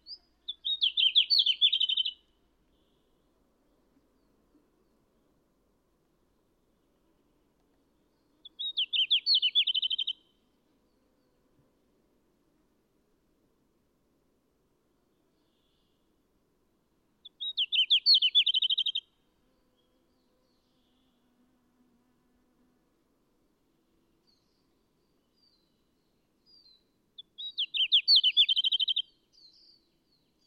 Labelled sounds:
Red-flanked Bluetail (Tarsiger cyanurus)
- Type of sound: song